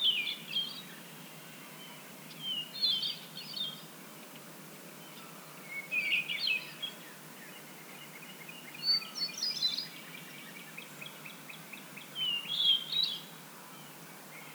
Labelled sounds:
Hermit Thrush (Catharus guttatus)